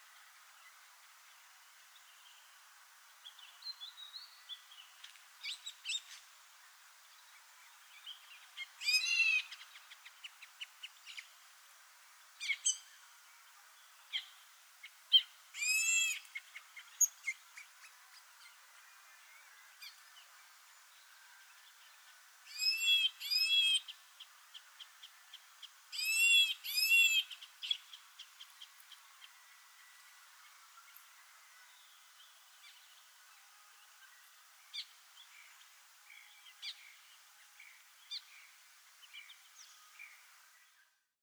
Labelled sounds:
Black Bulbul (Hypsipetes leucocephalus)
- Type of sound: call